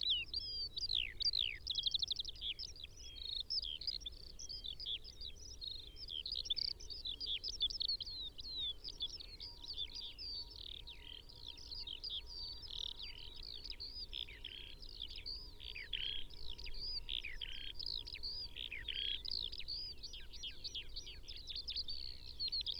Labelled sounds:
Eurasian Skylark (Alauda arvensis)
- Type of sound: song